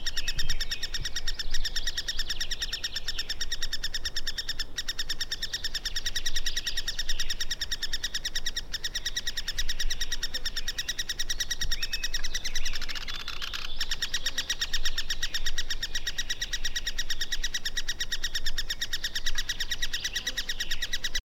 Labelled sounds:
Eurasian Three-toed Woodpecker (Picoides tridactylus)
- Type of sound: begging call
- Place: Gmina Bukowsko, sanocki, Województwo podkarpackie, Poland
- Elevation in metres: 700
- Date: 2018-07-01 16:00
- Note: same as XC425837, spruce forest